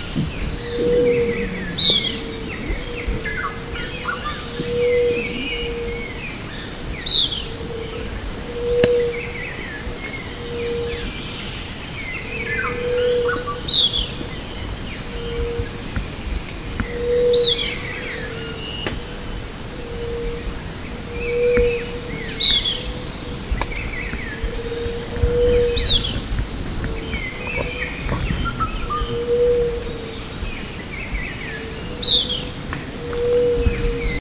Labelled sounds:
Grey-breasted Flycatcher (Lathrotriccus griseipectus)
- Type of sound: call